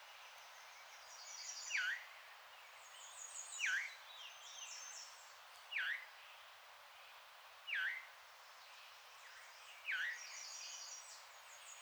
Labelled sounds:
Veery (Catharus fuscescens)
- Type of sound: call